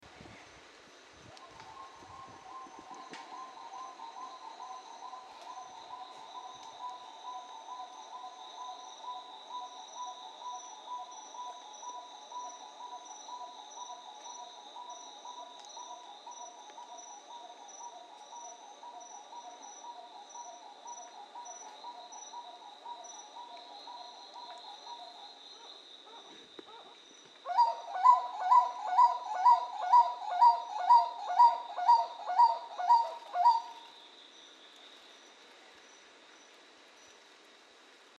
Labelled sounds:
Black-eared Wood Quail (Odontophorus melanotis)
- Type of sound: song
- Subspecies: melanotis
- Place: Cerro Vistamares, Chagres NP, Panama
- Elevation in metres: 900
- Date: 2018-12-23 11:30
- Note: Two groups interacting, the first some way off, the second very close. Each song is a duet. A good comparison between different lengths of songs, and how it sounds at different distances